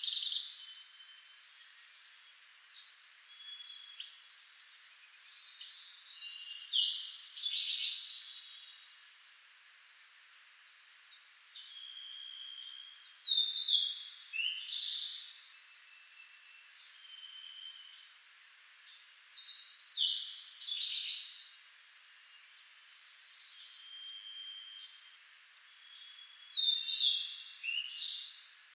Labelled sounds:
Sooty Fox Sparrow (Passerella unalaschcensis)
- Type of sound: song